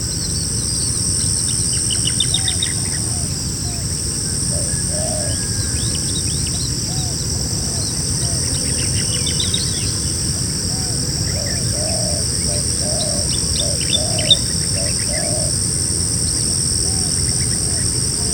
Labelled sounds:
Striated Grassbird (Megalurus palustris)
- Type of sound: song